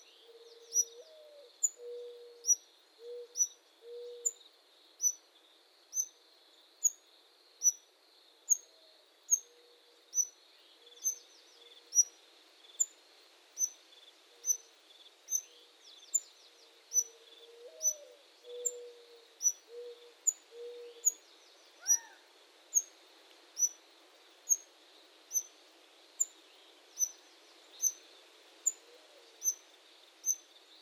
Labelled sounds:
Blue-throated Mountaingem (Lampornis clemenciae)
- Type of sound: song